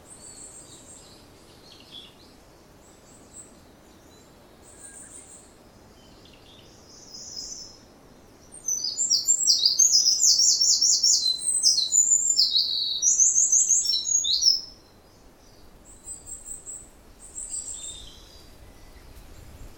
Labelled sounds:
Eurasian Wren (Troglodytes troglodytes)
- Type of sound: song
- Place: Akokokko Forest Station, Myakejima, Izu Islands, Japan
- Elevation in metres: 20
- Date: 2013-05-31 09:00